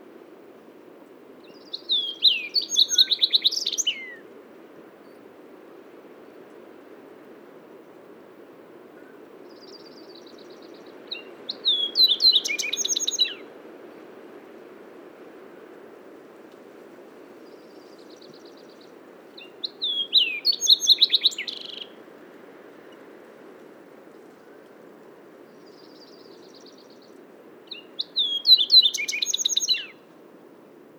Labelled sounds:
Thick-billed Fox Sparrow (Passerella megarhyncha)
- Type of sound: song